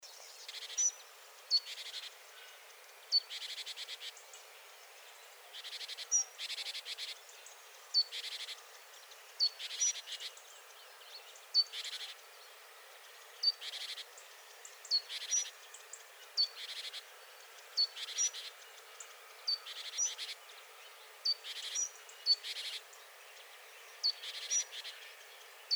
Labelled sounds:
Dunnock (Prunella modularis)
- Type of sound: call
- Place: Ervedal, Avis, Portalegre, Portugal
- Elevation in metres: 200
- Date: 2019-02-13 09:00
- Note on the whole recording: This is a Great Tit Alarm call but, in sync with each call, there is one or two tiiht... that I couldn't identify from where it was coming. It sounds like a Dunnock calling. Editing: High-pass filter, cutoff frequency 500Hz, some amplification. Equipment: Olympus LS-12 digital recorder with Audio-technica ATR 6550 shotgun